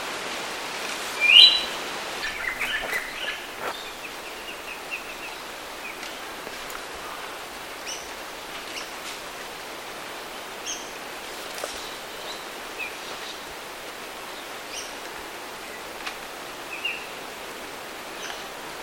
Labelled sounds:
Yellow-throated Whistler (Pachycephala macrorhyncha)
- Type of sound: song
- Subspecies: compar
- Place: Leti Moa Lakor, Maluku Barat Daya, Maluku, Indonesia
- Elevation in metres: 90
- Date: 2014-10-14 15:30